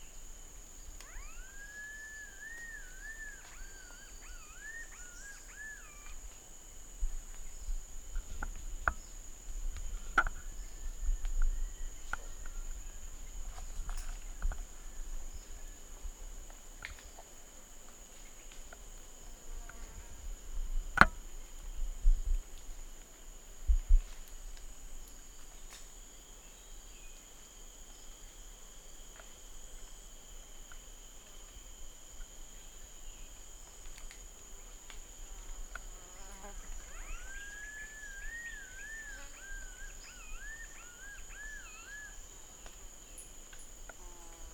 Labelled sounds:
Little Green Pigeon (Treron olax)
- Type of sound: call